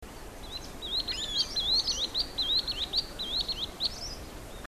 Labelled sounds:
Ethiopian Bee-eater (Merops lafresnayii)
- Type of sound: song
- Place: Addis Ababa, Ethiopia
- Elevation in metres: 2340
- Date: 2009-12-20